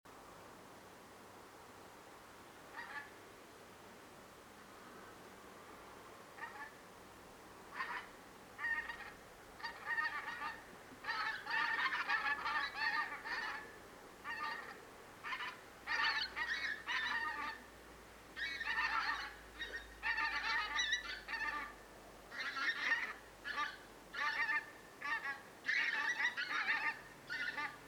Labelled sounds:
Pink-footed Goose (Anser brachyrhynchus)
- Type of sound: flight call, nocturnal flight call
- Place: Baile nan Granndach, Strath Spè, Na Gaidhealtachd, Scotland, United Kingdom
- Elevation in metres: 220
- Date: 2020-09-19 22:25